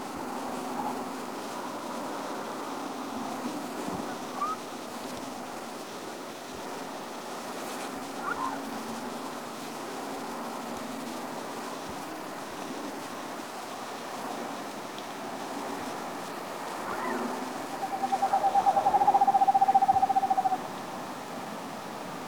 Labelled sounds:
Eastern Screech Owl (Megascops asio)
- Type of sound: song